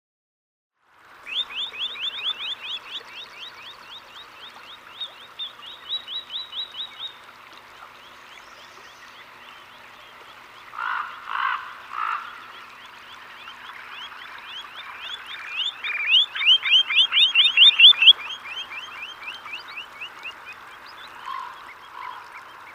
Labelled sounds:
Spotted Sandpiper (Actitis macularius)
- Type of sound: call, song
- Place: Libby Dam. Libby, Montana, United States
- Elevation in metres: 800
- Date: 2011-06-04 06:19
- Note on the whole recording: a couple of interacting birds on the shore below the dam